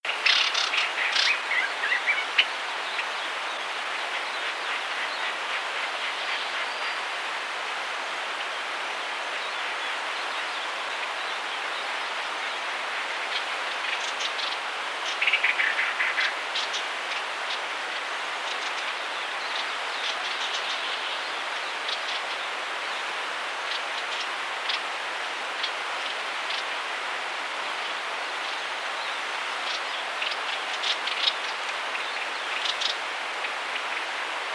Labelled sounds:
Placid Greenbul (Phyllastrephus placidus)
- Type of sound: call
- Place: Kisinga Rugaro Forest Reserve (aka - Kisinga Lugano), Tanzania
- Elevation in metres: 1770
- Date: 1992-01-30 06:33